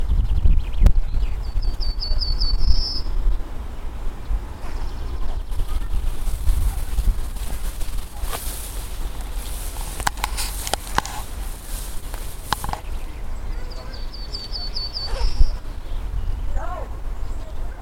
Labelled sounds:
Yellowhammer (Emberiza citrinella)
- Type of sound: song
- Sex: male
- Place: Verkių seniūnija (near Vilnius), Vilniaus miesto savivaldybė, Vilnius County, Lithuania
- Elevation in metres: 110
- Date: 2014-06-14 17:01
- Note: Area abierta en tendido electrico